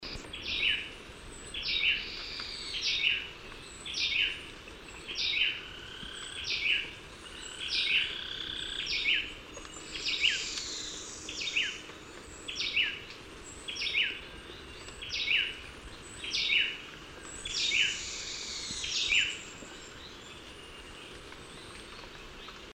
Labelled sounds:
Grey-breasted Wood Wren (Henicorhina leucophrys)
- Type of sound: song
- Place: Pichincha: Tandayapa ridge 3 km SSW Tandayapa, Ecuador
- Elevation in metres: 2250
- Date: 1998-02-23